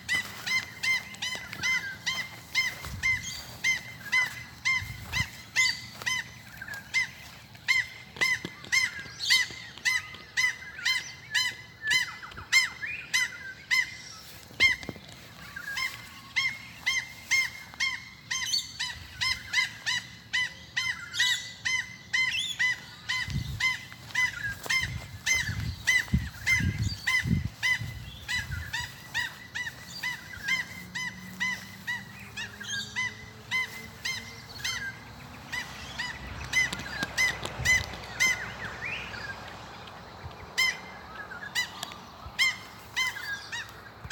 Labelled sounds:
Noisy Friarbird (Philemon corniculatus)
- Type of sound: call